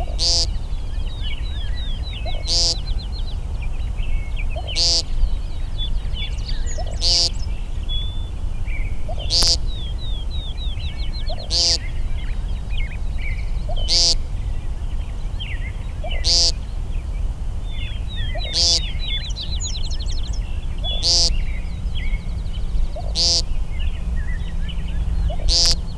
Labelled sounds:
American Woodcock (Scolopax minor)